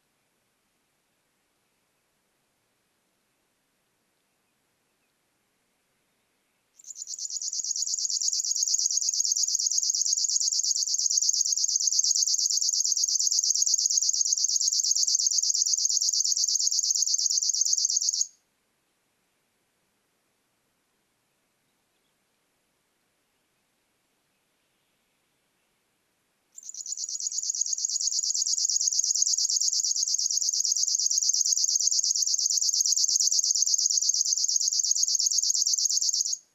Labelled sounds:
River Warbler (Locustella fluviatilis)
- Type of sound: song